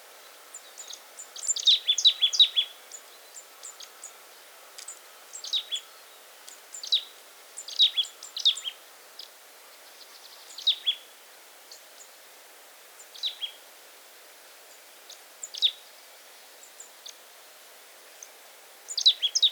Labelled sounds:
Marsh Tit (Poecile palustris)
- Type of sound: song